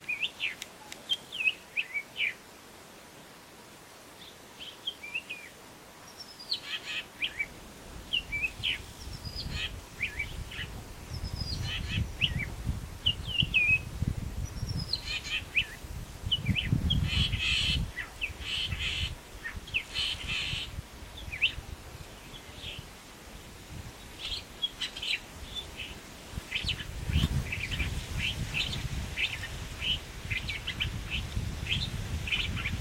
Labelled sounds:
Southern Fiscal (Lanius collaris)
- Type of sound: mimic, song
- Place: Rietvlei nr 2, Montagu, Western Cape, South Africa
- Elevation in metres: 440
- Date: 2017-02-20 15:22
- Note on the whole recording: Same bird (and songline (still going four hours later)) as XC383568 and XC383579 Species mimicked: SGT is a favourite amongst all local mimics, and one hears the cover versions far more often than the original!